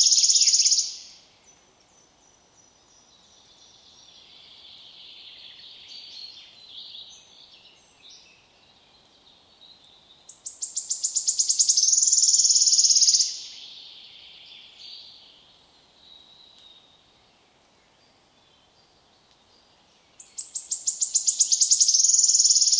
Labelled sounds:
Wood Warbler (Phylloscopus sibilatrix)
- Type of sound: song